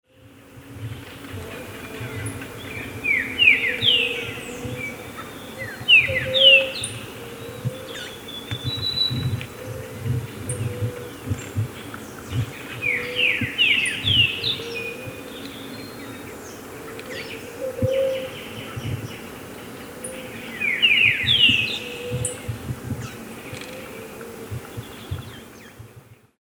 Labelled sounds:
Streaked Saltator (Saltator striatipectus)
- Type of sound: song
- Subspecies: flavidicollis
- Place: Guayas: Cerro Blanco, Ecuador
- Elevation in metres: 50
- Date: 1996-12-24 10:40